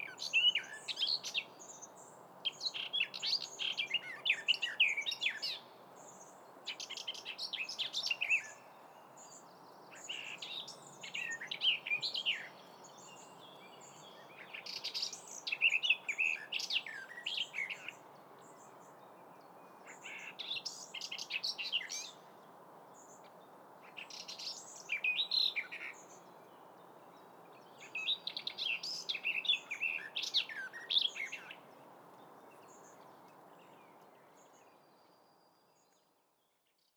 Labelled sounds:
Garden Warbler (Sylvia borin)
- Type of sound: song